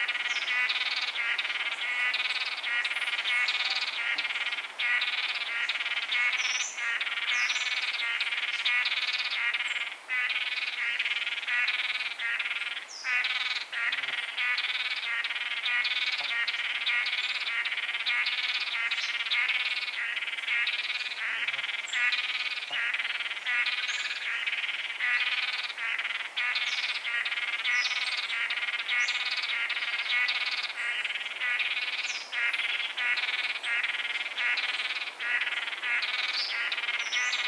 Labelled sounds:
Blue-backed Manakin (Chiroxiphia pareola)
- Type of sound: song